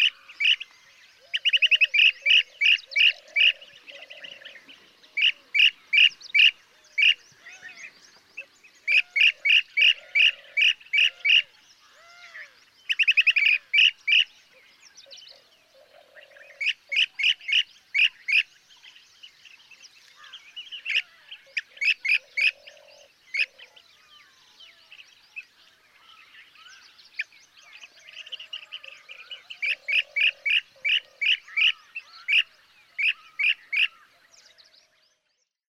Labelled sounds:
Blue-tailed Bee-eater (Merops philippinus)